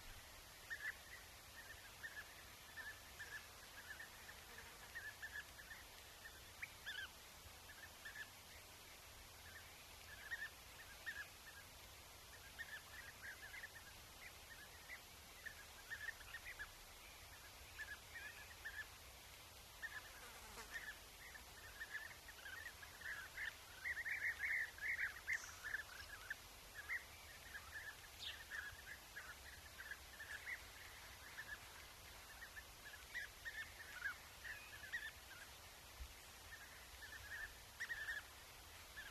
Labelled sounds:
European Bee-eater (Merops apiaster)